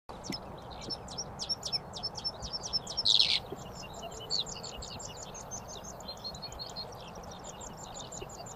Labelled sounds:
Meadow Pipit (Anthus pratensis)
- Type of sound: song
- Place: Dahme-Spreewald (near Heidesee), Brandenburg, Germany
- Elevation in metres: 40
- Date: 2016-03-30 08:40